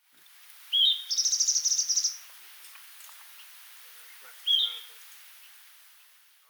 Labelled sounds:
Blue-winged Minla (Actinodura cyanouroptera)
- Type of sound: call
- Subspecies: wingatei
- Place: Phou Sam Soum (access road west), Xiangkhouang, Laos
- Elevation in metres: 2000
- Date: 2021-01-18 17:10
- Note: Calling twice in this recording; Velvet-fronted Nuthatch prominently heard in between